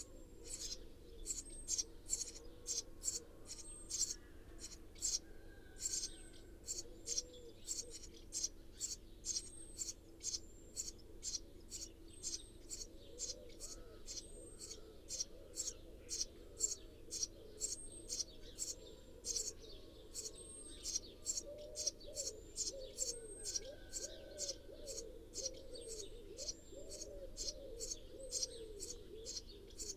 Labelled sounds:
Eurasian Tree Sparrow (Passer montanus)